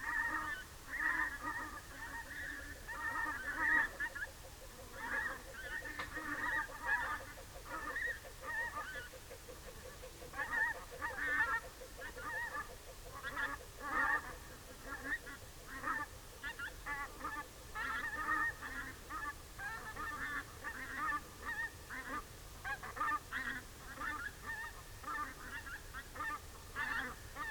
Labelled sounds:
Pink-footed Goose (Anser brachyrhynchus)
- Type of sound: nocturnal flight call